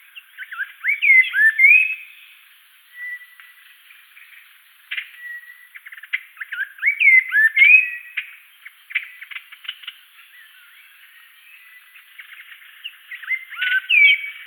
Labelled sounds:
Tanzanian Illadopsis (Illadopsis distans)
- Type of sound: song
- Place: Dibililo camp, Mafwemiro forest, Mpwapwa, Dodoma Region, Tanzania
- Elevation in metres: 1972
- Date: 2019-06-04 06:45